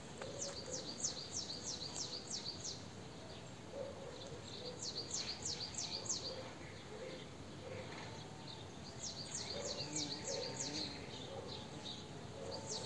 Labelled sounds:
Coal Tit (Periparus ater)
- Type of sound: song